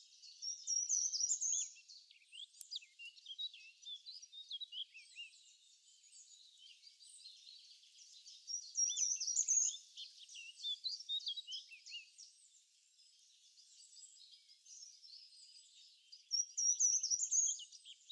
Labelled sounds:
Short-toed Treecreeper (Certhia brachydactyla)
- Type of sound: song
- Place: Petit-Mars, Loire-Atlantique, Pays de la Loire, France
- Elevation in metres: 10
- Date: 2022-04-30 09:05